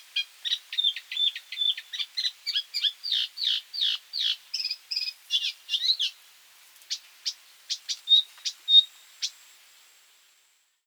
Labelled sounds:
Eurasian Reed Warbler (Acrocephalus scirpaceus)
- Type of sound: song